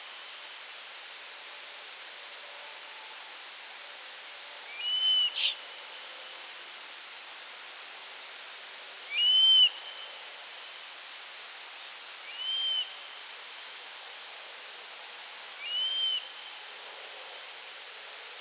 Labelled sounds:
Eurasian Stone-curlew (Burhinus oedicnemus)